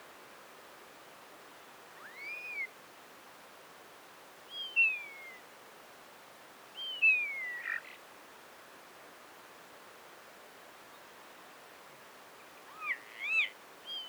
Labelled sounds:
Common Starling (Sturnus vulgaris)
- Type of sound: song